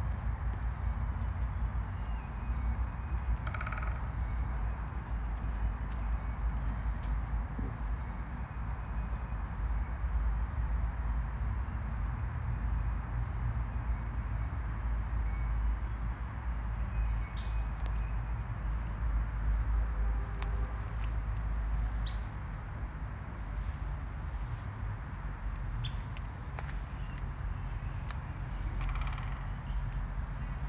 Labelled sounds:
Great Spotted Woodpecker (Dendrocopos major)